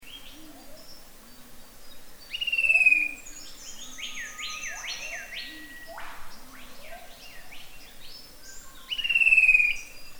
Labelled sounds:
Fan-tailed Cuckoo (Cacomantis flabelliformis)
- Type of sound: call
- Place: Upper Horseshoe Creek, Kyogle Council, New South Wales, Australia
- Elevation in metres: 950
- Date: 2019-10-26 06:30
- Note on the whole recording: Rainforest near ecotone on ridge transitioning to eucalypt and brush box. Binaural stereo recording on tree, unattended